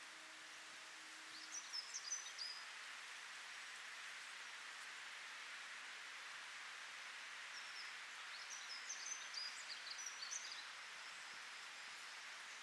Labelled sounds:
Dunnock (Prunella modularis)
- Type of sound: song
- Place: Hamburg, Hamburg, Germany
- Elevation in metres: 20
- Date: 2016-09-15 07:40